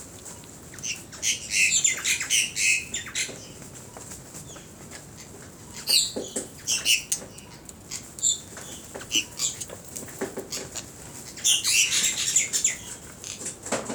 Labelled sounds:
Common Myna (Acridotheres tristis)
- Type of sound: song